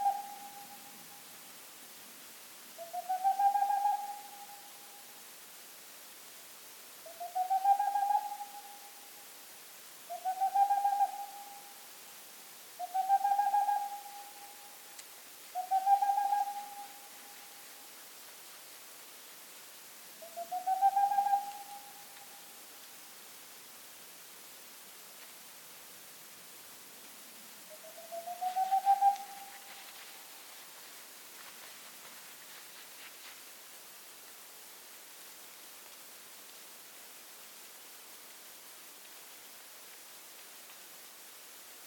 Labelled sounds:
Boreal Owl (Aegolius funereus)
- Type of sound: song